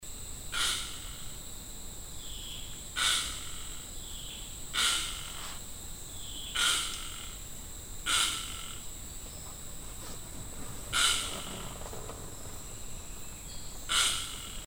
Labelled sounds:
Bornean Ground Cuckoo (Carpococcyx radiceus)
- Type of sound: alarm call
- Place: Menanggol tributary, Lower Kinabatangan River, Sabah, Borneo, Malaysia
- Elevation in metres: 15
- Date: 2009-03-05 11:00
- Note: Recorded from a boat at the riverbank. Called in by Robert Chong and thought to be an immature (by Robert). Seen walking on forest floor and then calling/alarming from understorey. Bird was tail-pumping with its beak closed while making the 'hooor' call and pointed its head in upright position when making the harsh alarm call